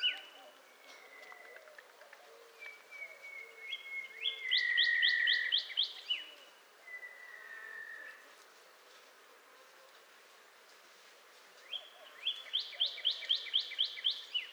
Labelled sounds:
Montezuma Quail (Cyrtonyx montezumae)
- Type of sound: duet